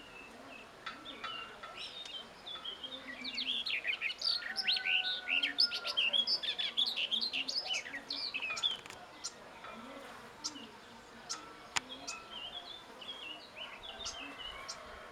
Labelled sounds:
Garden Warbler (Sylvia borin)
- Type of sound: song